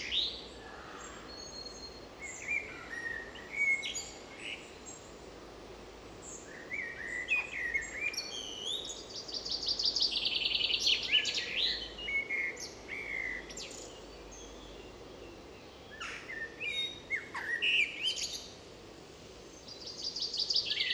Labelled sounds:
Common Blackbird (Turdus merula)
- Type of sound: song